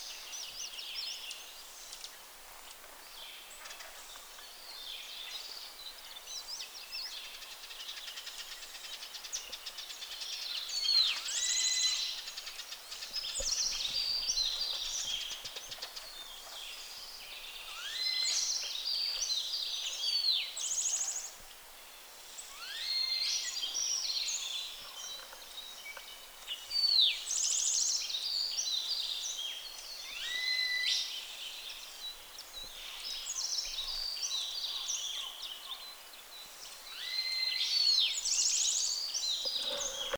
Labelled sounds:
Strong-billed Woodcreeper (Xiphocolaptes promeropirhynchus)